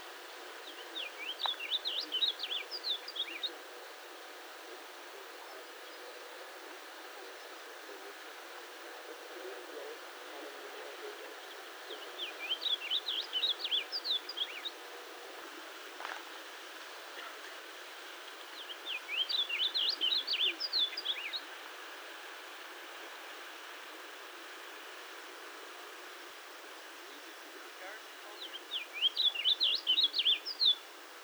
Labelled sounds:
Grey-crowned Yellowthroat (Geothlypis poliocephala)
- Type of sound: song